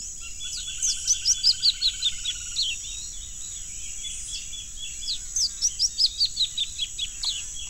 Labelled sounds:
Southern Yellowthroat (Geothlypis velata)
- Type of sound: song
- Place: Sao Francisco do Conde, Bahia, Brazil
- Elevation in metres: 0
- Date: 2004-02-07 07:30
- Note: ID certainty 100%. (Archiv. tape 309 side B track 1 seq. A)